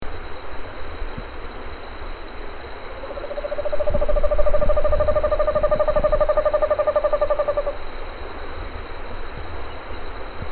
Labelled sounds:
Long-tufted Screech Owl (Megascops sanctaecatarinae)
- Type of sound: song
- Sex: female
- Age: adult
- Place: Forestal Belga (Cruce Caballero), San Pedro, Misiones, Argentina
- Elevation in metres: 420
- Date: 2019-10-16 23:00
- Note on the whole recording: Territorio 01. Aves Argentinas/AOP (Informe Aves Forestal Belga: especie 09) BLL529-15. Campamento Yacutoro (arroyo Toro): 26º34’20,18”S 53º48’06,71”W. Agradecimiento por play back a Facundo Barbar y Manuel Encabo